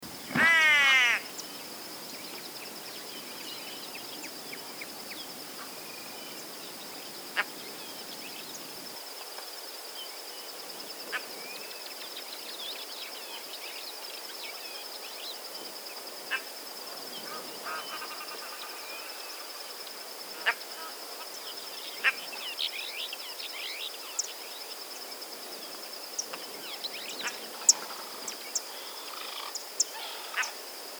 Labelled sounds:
White-bellied Go-away-bird (Crinifer leucogaster)
- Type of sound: call
- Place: Road past Engikaret, Monduli, Arusha Region, Tanzania
- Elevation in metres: 1400
- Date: 2017-11-13 08:12